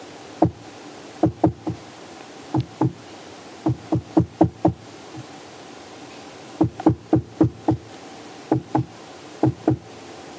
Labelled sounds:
Black Woodpecker (Dryocopus martius)
- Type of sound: drumming
- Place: Augsburg, Bavarian Swabia, Bavaria, Germany
- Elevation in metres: 500
- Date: 2015-11-26 09:00